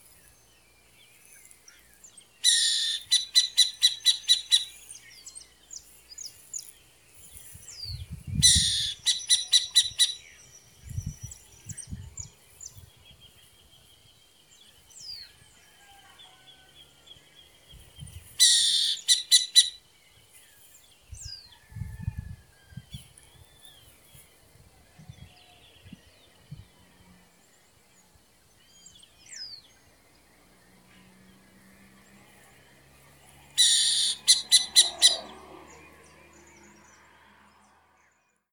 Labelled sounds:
Burrowing Owl (Athene cunicularia)
- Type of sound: alarm call